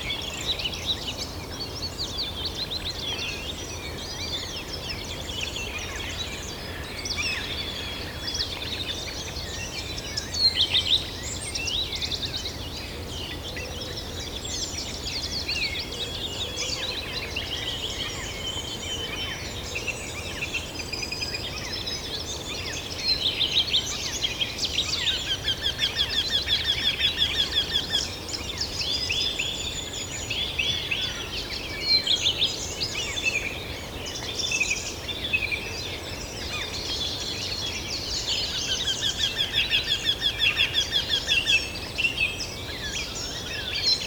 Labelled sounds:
Eurasian Wryneck (Jynx torquilla)
- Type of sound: song